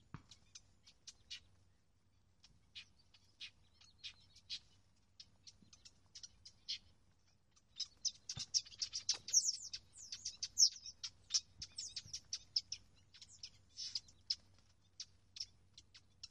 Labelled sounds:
Black-headed Weaver (Ploceus melanocephalus)